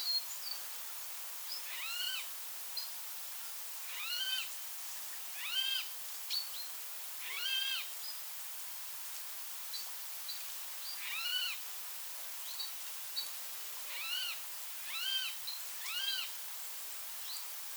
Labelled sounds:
Water Rail (Rallus aquaticus)
- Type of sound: call